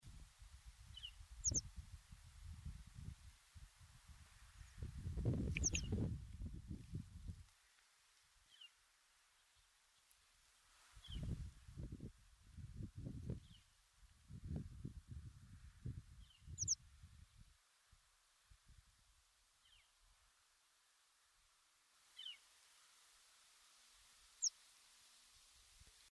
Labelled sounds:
Buff-bellied Pipit (Anthus rubescens)
- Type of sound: flight call
- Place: Panama Flats, Victoria, Vancouver Island, BC, Canada
- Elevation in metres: 10
- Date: 2018-10-13 14:15